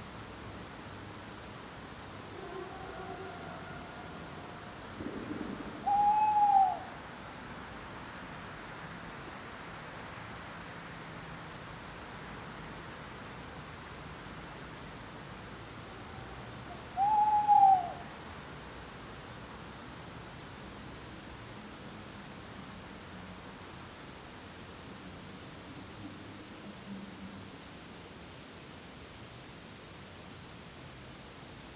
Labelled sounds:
Tawny Owl (Strix aluco)
- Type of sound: call